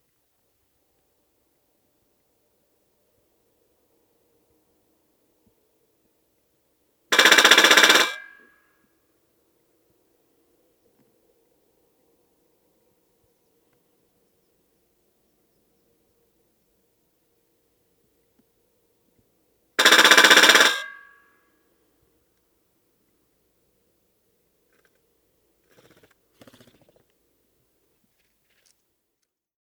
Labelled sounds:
Eurasian Three-toed Woodpecker (Picoides tridactylus)
- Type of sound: drumming